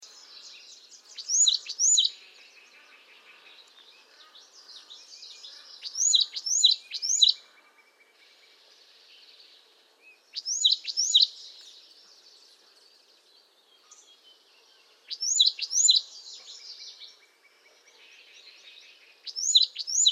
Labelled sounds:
Bewick's Wren (Thryomanes bewickii)
- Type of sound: song
- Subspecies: eremophilus
- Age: adult
- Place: San Bernardino National Wildlife Refuge, Cochise County, Arizona, United States
- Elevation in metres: 1100
- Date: 2020-05-09 07:09
- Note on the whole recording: singing from an exposed perch 10 m up on dead side branches of a live cottonwood; an unusual song, short and simple, like using just one phrase